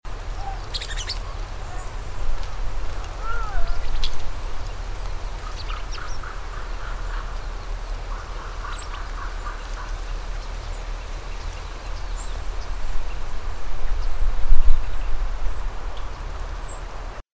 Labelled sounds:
White-crowned Sparrow (Zonotrichia leucophrys)
- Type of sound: call
- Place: Rocky Point Bird Observatory, Metchosin, Vancouver Island, BC, Canada
- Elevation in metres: 20
- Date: 2012-08-06 12:46